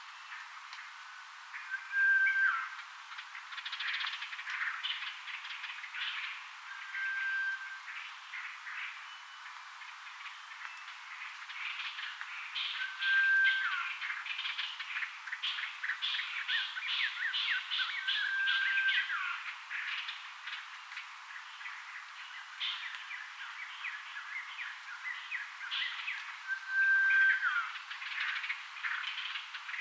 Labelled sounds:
Brown Illadopsis (Illadopsis fulvescens)
- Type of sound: song
- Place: Agoro Agu Forest Reserve, Lamwo, Northern Region, Uganda
- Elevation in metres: 1900
- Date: 2016-08-09 07:30
- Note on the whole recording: Constant chattering of Cabinis's Greenbul in the background